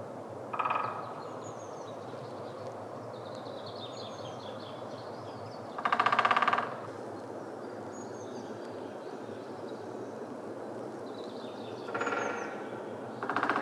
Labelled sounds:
Great Spotted Woodpecker (Dendrocopos major)
- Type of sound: call